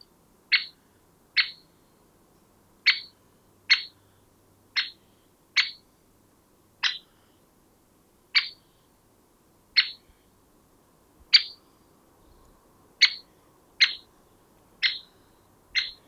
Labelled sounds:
Eurasian Three-toed Woodpecker (Picoides tridactylus)
- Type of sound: call